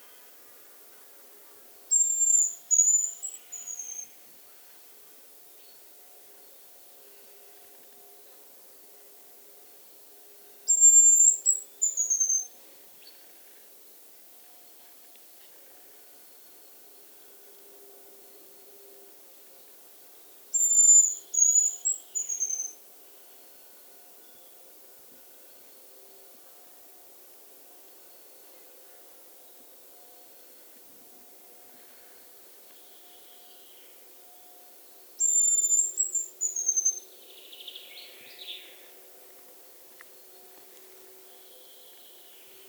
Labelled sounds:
Hazel Grouse (Tetrastes bonasia)
- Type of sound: song